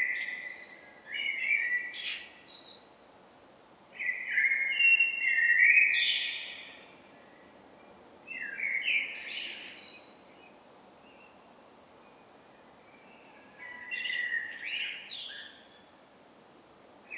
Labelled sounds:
Common Blackbird (Turdus merula)